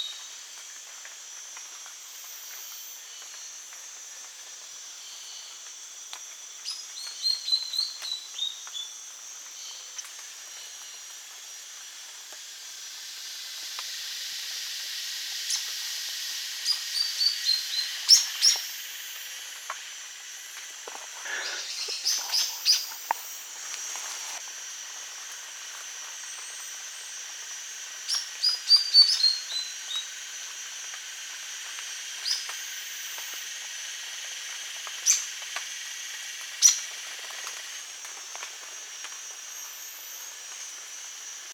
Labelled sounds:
Black-tailed Leaftosser (Sclerurus caudacutus)
- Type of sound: call